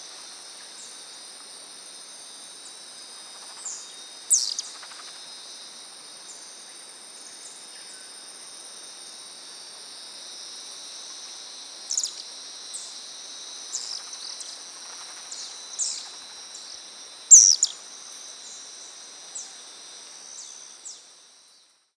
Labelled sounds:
Band-rumped Swift (Chaetura spinicaudus)
- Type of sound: flight call